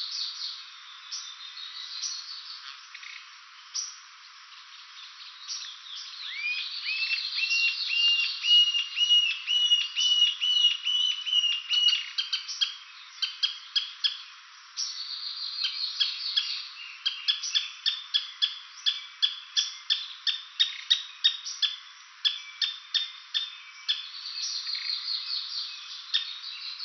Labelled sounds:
Bluish-fronted Jacamar (Galbula cyanescens)
- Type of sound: song